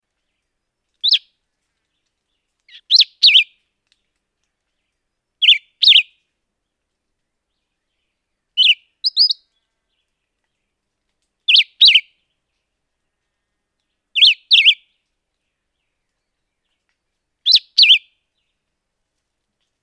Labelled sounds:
Black-whiskered Vireo (Vireo altiloquus)
- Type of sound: song
- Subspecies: barbatulus
- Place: National Key Deer Refuge, No Name Key, Monroe Co., Florida, United States
- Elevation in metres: 3
- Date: 2012-05-17 08:45